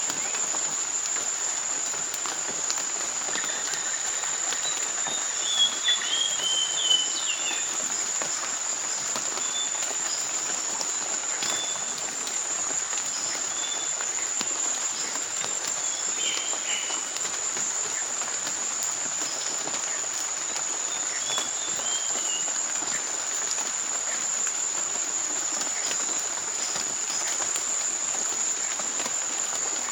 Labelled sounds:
Blue-black Grosbeak (Cyanoloxia cyanoides)
- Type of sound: song